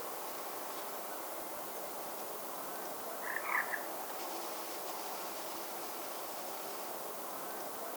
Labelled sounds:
Common Moorhen (Gallinula chloropus)
- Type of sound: flight call, nocturnal flight call
- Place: Ida Gerhard, Netherlands
- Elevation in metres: 10
- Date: 2022-03-19 01:09
- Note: Could be confused with Common Crane (Grus grus)